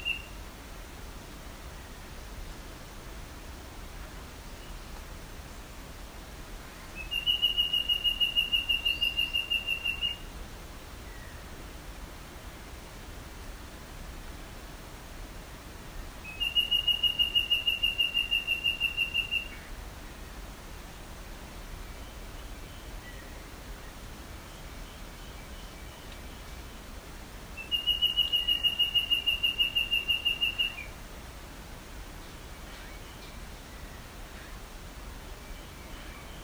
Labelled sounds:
Rufous-breasted Antpitta (Grallaricula leymebambae)
- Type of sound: song